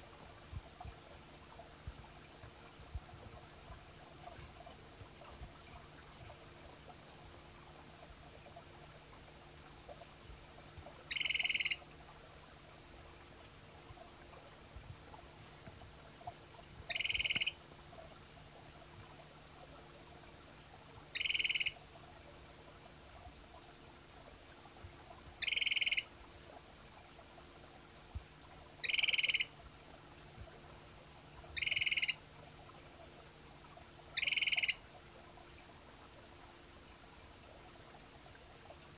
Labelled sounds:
Brown-rumped Tapaculo (Scytalopus latebricola)